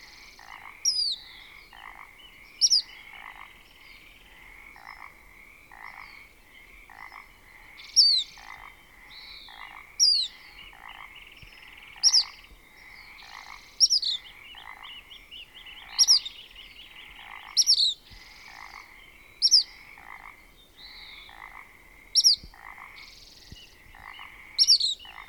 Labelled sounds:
Black Phoebe (Sayornis nigricans)
- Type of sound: call